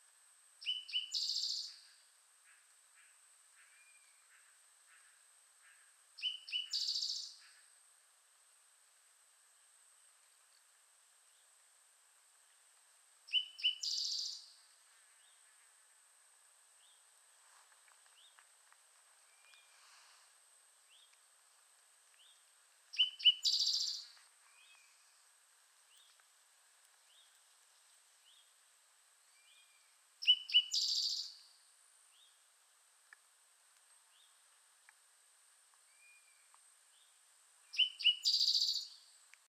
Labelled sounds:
Spotted Towhee (Pipilo maculatus)
- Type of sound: song